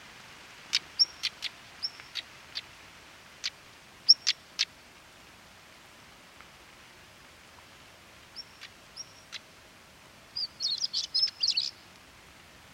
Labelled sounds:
European Stonechat (Saxicola rubicola)
- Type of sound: call, song
- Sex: male
- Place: Le Val-Saint-Père, Manche, Normandie, France
- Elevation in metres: 10
- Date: 2022-06-10 04:30